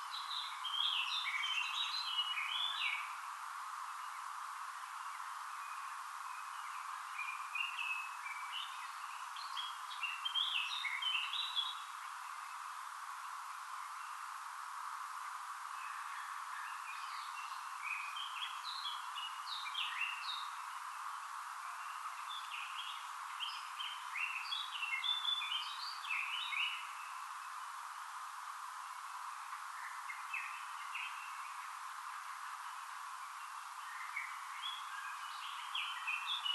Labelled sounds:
Eurasian Blackcap (Sylvia atricapilla)
- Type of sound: song